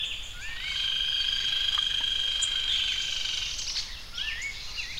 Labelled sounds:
Grey-crowned Woodpecker (Colaptes auricularis)
- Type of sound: call
- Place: La Maria, Colima, Mexico
- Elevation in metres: 1200
- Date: 2002-03-27 12:00
- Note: ID certainty 100%. (Archiv. tape 143 side A track 3 seq. B)